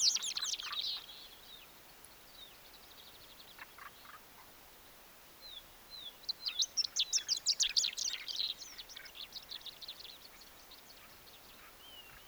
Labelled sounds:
Fawn-colored Lark (Calendulauda africanoides)
- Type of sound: call